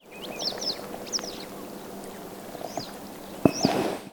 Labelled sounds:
Western Yellow Wagtail (Motacilla flava)
- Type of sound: call, song
- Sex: male
- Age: adult
- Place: Salekhard, Priuralsky District, Yamalo-Nenetskiy, Russian Federation
- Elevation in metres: 10
- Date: 2018-06-07 11:00
- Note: Male without supercilium. Same as in XC675671